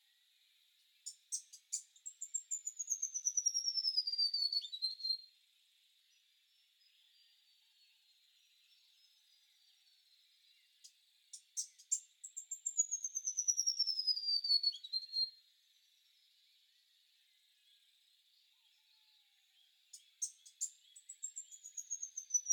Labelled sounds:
Grey Fantail (Rhipidura albiscapa)
- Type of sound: song
- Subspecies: pelzelni
- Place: Norfolk Island National Park, Australia
- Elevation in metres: 120
- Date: 2012-09-19 07:00